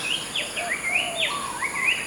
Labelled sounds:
Common Iora (Aegithina tiphia)
- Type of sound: call
- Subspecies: horizoptera
- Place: Sumatra, Kabupaten Pelalawan, Riau, Indonesia
- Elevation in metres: 10
- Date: 2019-02-16 08:00